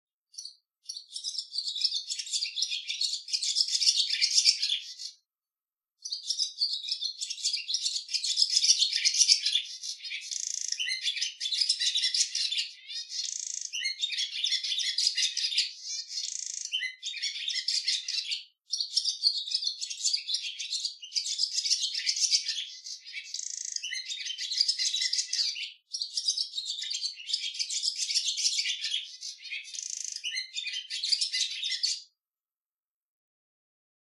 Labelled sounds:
Barn Swallow (Hirundo rustica)
- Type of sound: song
- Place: TRANSINNE Monument (near Libin), Luxembourg, Wallonie, Belgium
- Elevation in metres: 380
- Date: 2021-05-10 12:00